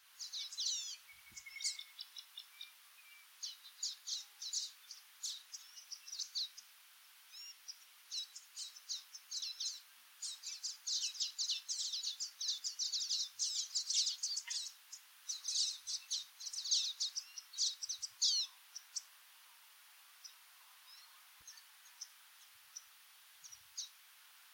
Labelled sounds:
Black-rumped Waxbill (Estrilda troglodytes)
- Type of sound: call
- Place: Guereo, Thiès, Senegal
- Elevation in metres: 0
- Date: 2016-05-15 07:00
- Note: Small flock (10-20 birds) feeding in tall grass